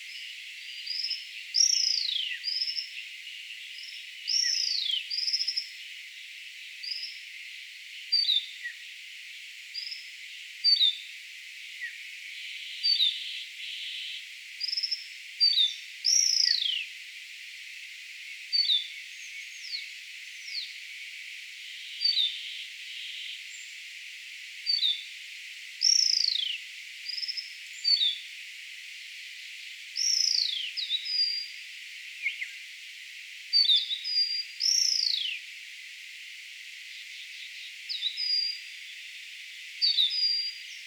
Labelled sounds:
Mountain Wagtail (Motacilla clara)
- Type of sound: call, duet, song
- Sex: female, male
- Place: Mount Kenya Forest (near Kimunye), Mount Kenya Forest, Kirinyaga County, Kenya
- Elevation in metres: 1900
- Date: 2022-04-16 07:00
- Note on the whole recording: song and calls of three birds - probably a family, possibly dueting